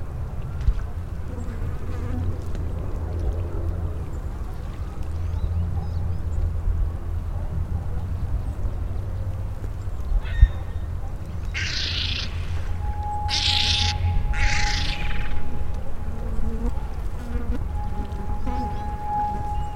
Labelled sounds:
California Gull (Larus californicus)
- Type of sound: call